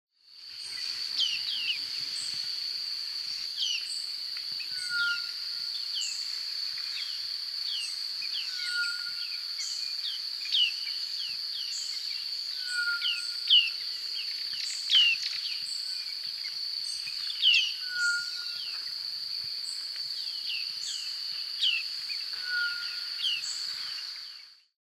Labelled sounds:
Broad-ringed White-eye (Zosterops eurycricotus)
- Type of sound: call
- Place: Arusha National Park, Arusha, Tanzania
- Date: 2019-11-08 07:30